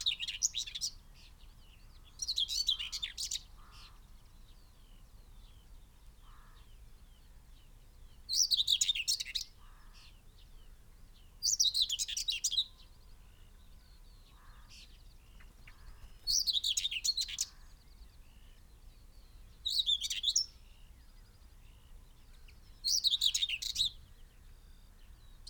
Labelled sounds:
Common Whitethroat (Curruca communis)
- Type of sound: song